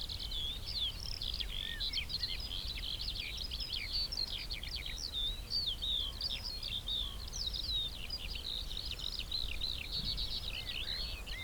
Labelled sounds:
Eurasian Skylark (Alauda arvensis)
- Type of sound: song